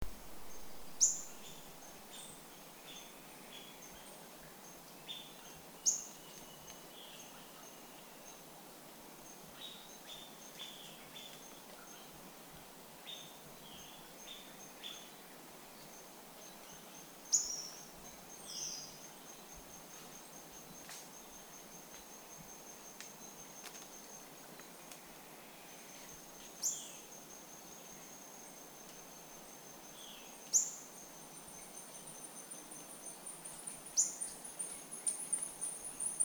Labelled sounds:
Whiskered Myiobius (Myiobius barbatus)
- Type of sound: call
- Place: Conde, State of Bahia, Brazil
- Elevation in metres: 100
- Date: 2014-02-01 06:00
- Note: FCF752 - Fonoteca Casa da Floresta